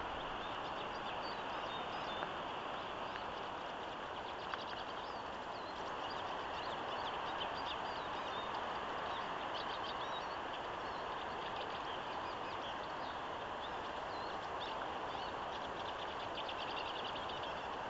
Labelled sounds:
Eurasian Siskin (Spinus spinus)
- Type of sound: song